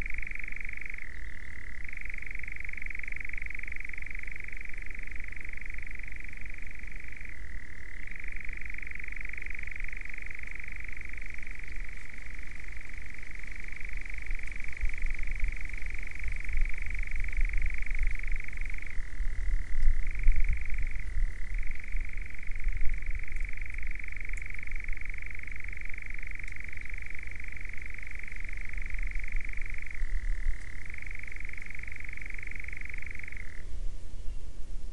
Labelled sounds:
European Nightjar (Caprimulgus europaeus)
- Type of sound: song